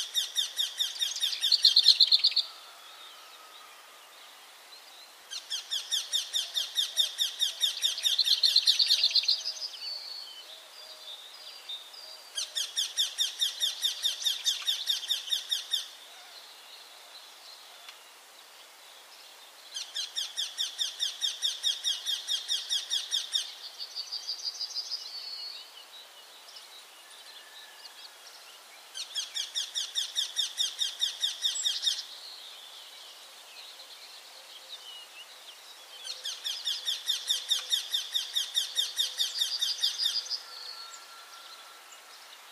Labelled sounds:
Eurasian Wryneck (Jynx torquilla)
- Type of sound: song